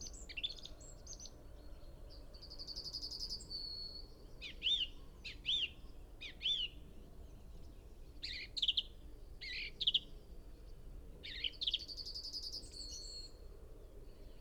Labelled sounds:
Song Thrush (Turdus philomelos)
- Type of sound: song